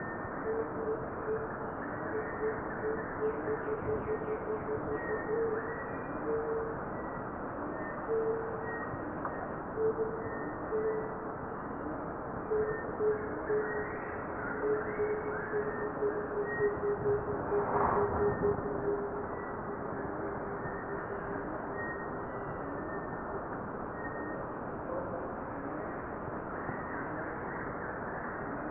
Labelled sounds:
Tambourine Dove (Turtur tympanistria)
- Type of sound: song
- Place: Nyamigado camp (and day trips from here), Mafwemiro forest, Mpwapwa, Dodoma Region, Tanzania
- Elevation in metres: 1996
- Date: 2019-06-16 06:39
- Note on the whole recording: Volume increase and an an aggressive high pass applied using Audacity